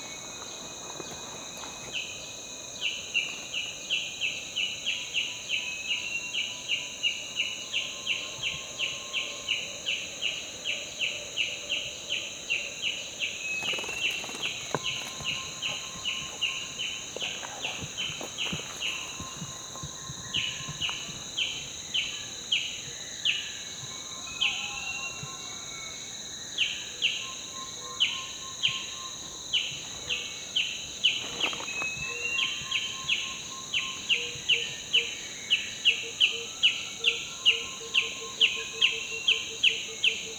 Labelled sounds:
Yellow-whiskered Greenbul (Eurillas latirostris)
- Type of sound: call
- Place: Kakamega Forest Reserve, Kenya
- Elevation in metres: 1600
- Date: 2023-06-06 08:30